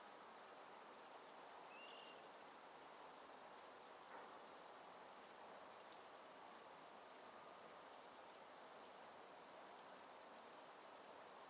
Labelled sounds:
Water Rail (Rallus aquaticus)
- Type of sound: nocturnal flight call
- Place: Arrondissement de Boulogne-sur-Mer (near Ferques), Pas-de-Calais, Hauts-de-France, France
- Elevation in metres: 110
- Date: 2021-10-07 02:00
- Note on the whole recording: Cri de migration nocturne